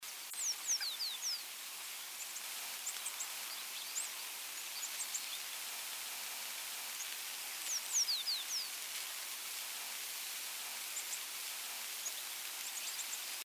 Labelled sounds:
Arabian Serin (Crithagra rothschildi)
- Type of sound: song
- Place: حديقة أتراني (near Abha), Abha, Aseer Province, Saudi Arabia
- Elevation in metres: 2300
- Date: 2021-12-03 12:27